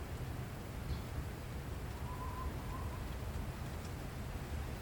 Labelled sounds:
Tawny Owl (Strix aluco)
- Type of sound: call
- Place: North Norfolk District (near Northrepps), Norfolk, England, United Kingdom
- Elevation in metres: 50
- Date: 2017-03-21 02:00
- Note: Not usual hoot